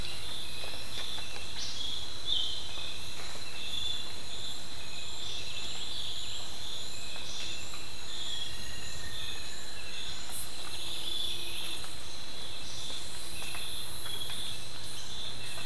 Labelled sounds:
Moustached Puffbird (Malacoptila mystacalis)
- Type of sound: dawn song, song
- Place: Parque Regional Barbas-Bremen, Filandia, Quindio. Sector Bremen-La Popa, Colombia
- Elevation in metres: 1800
- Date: 2007-11-12 05:45
- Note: Ref: OHM005A 1745. Dawn Chorus. Understory of Low Montane Forest. 15m distace to Mic. Natural Vocalization